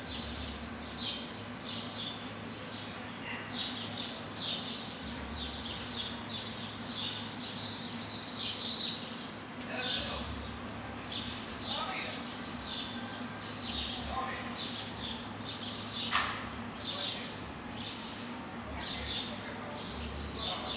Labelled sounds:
Bananaquit (Coereba flaveola)
- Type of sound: call, song
- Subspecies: bananivora
- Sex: male
- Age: adult
- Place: Dajabón, Dajabón, Dominican Republic
- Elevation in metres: 0
- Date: 2022-04-25 05:52
- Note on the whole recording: Various calls and songs. First series sounds a bit like Antillean Mango as well, not sure which that is. Various calls and songs - this species seems to have quite a varied repertoire. An introduced peacock also calls twice